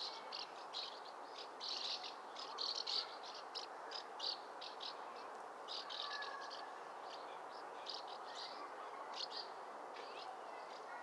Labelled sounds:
Common House Martin (Delichon urbicum)
- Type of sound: flight call